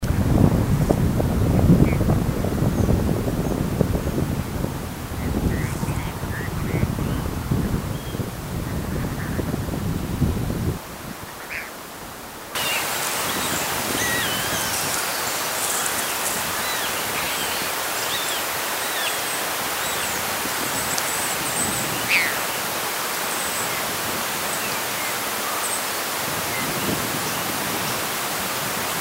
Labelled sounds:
Bonaparte's Gull (Chroicocephalus philadelphia)
- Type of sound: Call
- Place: Cove Park, Knoxville, Tenneessee, United States
- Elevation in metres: 100